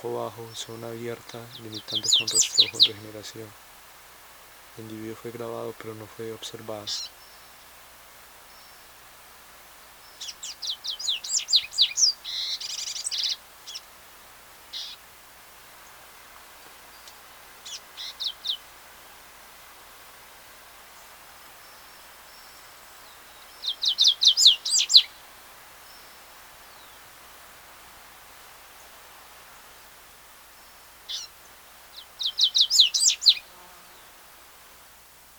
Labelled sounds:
Yellow-bellied Seedeater (Sporophila nigricollis)